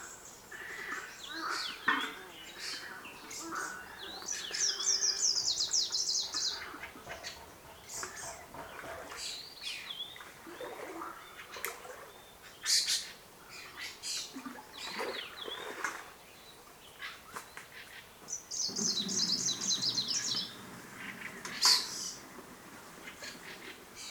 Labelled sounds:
Greenish Warbler (Phylloscopus trochiloides)
- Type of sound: song